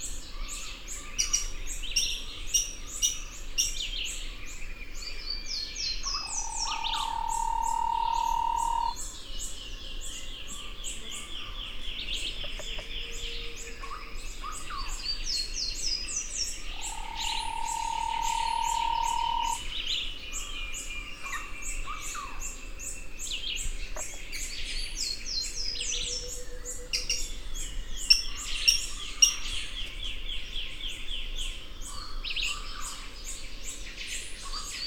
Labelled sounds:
Brown-breasted Bamboo Tyrant (Hemitriccus obsoletus)